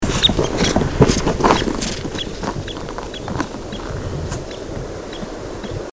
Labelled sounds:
Parrot Crossbill (Loxia pytyopsittacus)
- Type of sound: call
- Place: Ärtknubben, Sweden
- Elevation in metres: 360
- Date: 2022-02-05 09:38